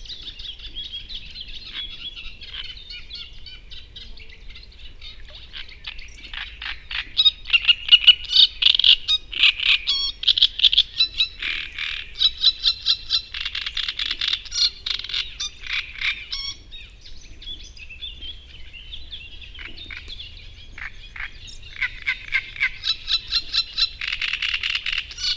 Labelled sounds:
Great Reed Warbler (Acrocephalus arundinaceus)
- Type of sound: song